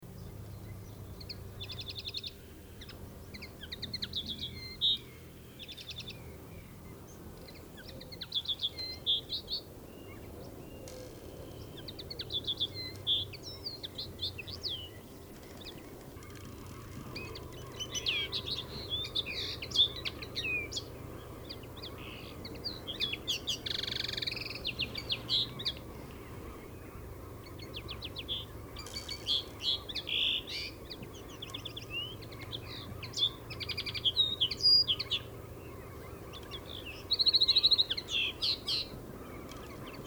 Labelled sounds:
Common Linnet (Linaria cannabina)
- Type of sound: song
- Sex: male
- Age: adult
- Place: Helgøya, Ringsaker, Hedmark, Norway
- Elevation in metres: 280
- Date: 2021-05-08 13:37